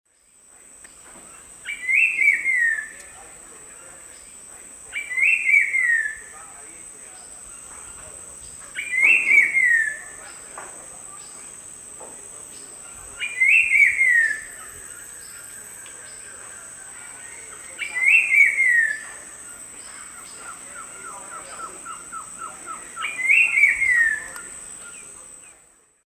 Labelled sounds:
Slate-colored Grosbeak (Saltator grossus)
- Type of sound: song
- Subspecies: grossus
- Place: Loreto: between Iquitos and mouth of Río Napo, Peru
- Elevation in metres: 100